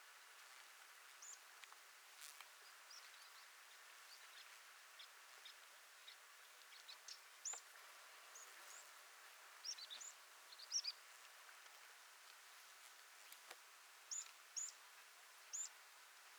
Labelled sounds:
European Rock Pipit (Anthus petrosus)